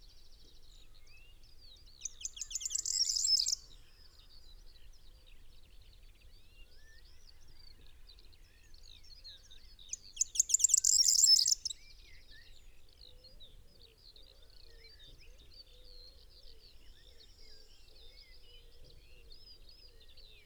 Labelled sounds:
Corn Bunting (Emberiza calandra)
- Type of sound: song